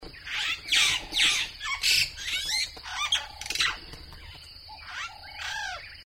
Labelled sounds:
Meves's Starling (Lamprotornis mevesii)
- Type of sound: call
- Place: Mashatu Game Reserve, Botswana
- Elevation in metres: 520
- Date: 2008-11-15 05:25